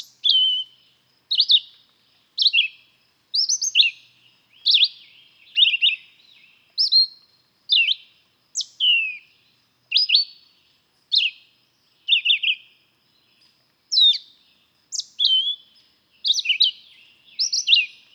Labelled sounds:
Red-eyed Vireo (Vireo olivaceus)
- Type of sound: song